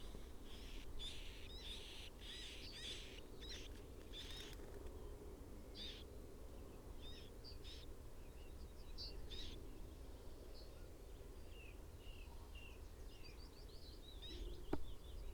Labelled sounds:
Willow Warbler (Phylloscopus trochilus)
- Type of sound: call
- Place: Ryedale District (near West Lutton), North Yorkshire, England, United Kingdom
- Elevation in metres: 90
- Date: 2015-06-18 06:30